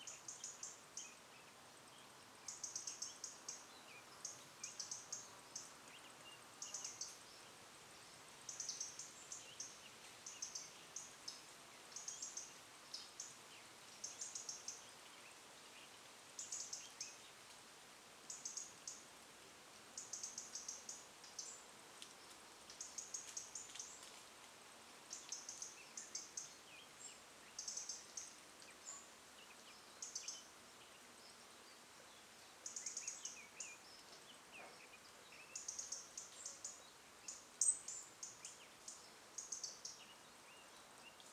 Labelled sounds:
European Robin (Erithacus rubecula)
- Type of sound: call